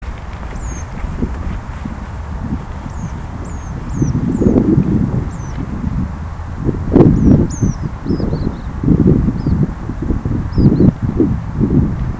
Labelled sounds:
Red-throated Pipit (Anthus cervinus)
- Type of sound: flight call
- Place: Cheboksary, Gorod Cheboksary, Chuvashia, Russian Federation
- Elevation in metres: 150
- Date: 2020-09-04 10:00